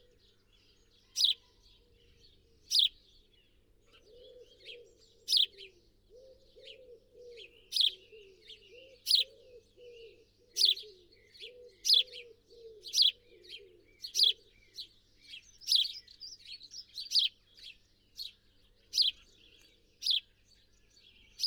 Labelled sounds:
House Sparrow (Passer domesticus)
- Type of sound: call